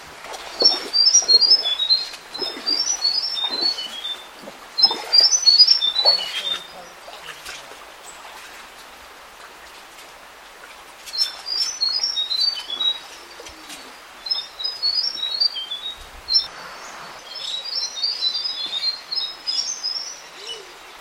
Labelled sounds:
Arafura Fantail (Rhipidura dryas)
- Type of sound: song
- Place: Wetar Island, Indonesia
- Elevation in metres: 190
- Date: 2014-10-11 09:00